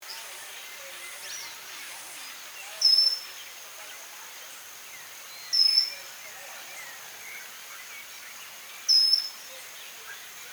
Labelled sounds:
Ochre-lored Flatbill (Tolmomyias flaviventris)
- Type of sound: call
- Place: Reserva Ecológica de Guapi Açu (REGUA), RJ, Brazil
- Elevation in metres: 30
- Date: 2017-10-22 18:00
- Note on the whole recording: About 40ft away in canopy of early successional Atlantic rain forest